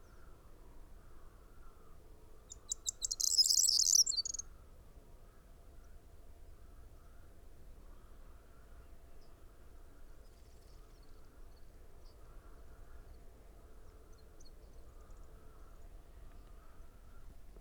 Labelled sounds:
Corn Bunting (Emberiza calandra)
- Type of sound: song